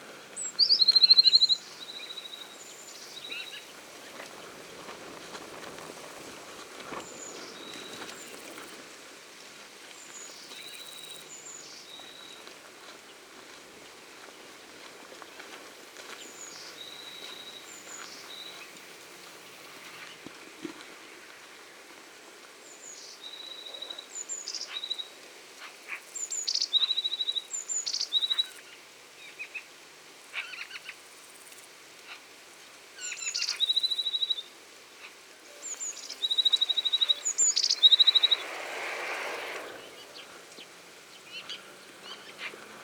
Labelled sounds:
Azure Tit (Cyanistes cyanus)
- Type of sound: song
- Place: Ivolginsky District, Buryatiya Republits, Russian Federation
- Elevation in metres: 500
- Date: 2019-06-24 06:00